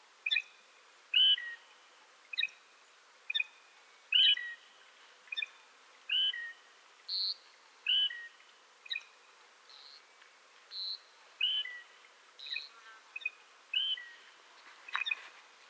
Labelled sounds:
Loggerhead Shrike (Lanius ludovicianus)